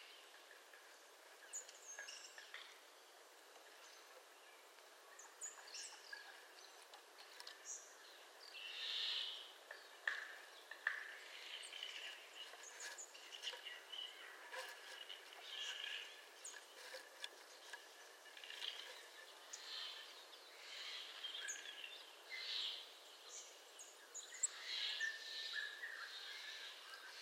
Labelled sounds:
Steller's Jay (Cyanocitta stelleri)
- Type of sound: call